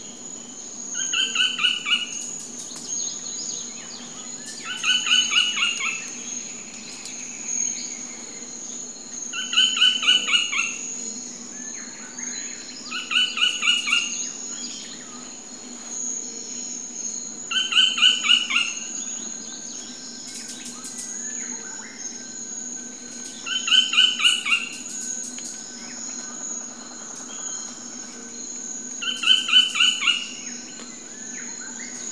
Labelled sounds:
Buff-throated Foliage-gleaner (Automolus ochrolaemus)
- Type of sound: call
- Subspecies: pallidigularis
- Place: Rio Palenque, Patricia Pilar, Pichincha, Ecuador
- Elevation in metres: 180
- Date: 2017-11-13 16:30